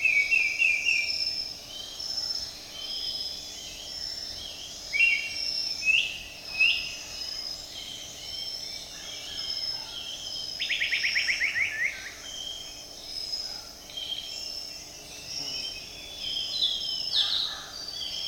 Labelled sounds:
Lawrence's Thrush (Turdus lawrencii)